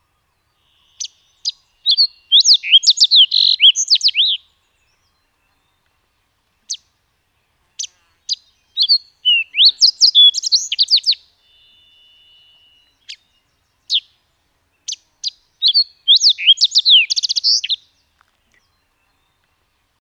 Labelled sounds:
Sooty Fox Sparrow (Passerella unalaschcensis)
- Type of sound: song